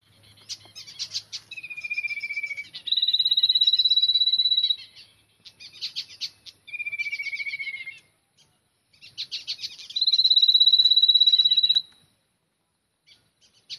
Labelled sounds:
Trilling Cisticola (Cisticola woosnami)
- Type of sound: call, song
- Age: adult
- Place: Arusha National Park, Arusha, Tanzania
- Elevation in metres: 1600
- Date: 2022-12-27 9:45
- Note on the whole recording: different call types from 4 individuals responding to playbacks